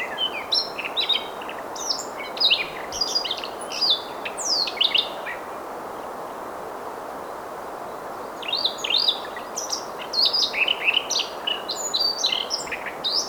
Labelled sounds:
Siberian Rubythroat (Calliope calliope)
- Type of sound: song